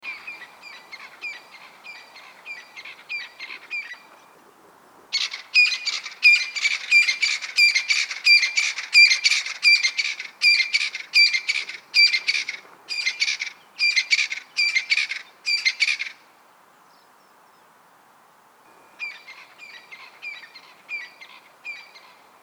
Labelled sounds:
Crested Francolin (Ortygornis sephaena)
- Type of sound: song
- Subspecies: sephaena
- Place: Polokwane Game Reserve, Polokwane, Limpopo, South Africa
- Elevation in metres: 1300
- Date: 2019-10-29 05:28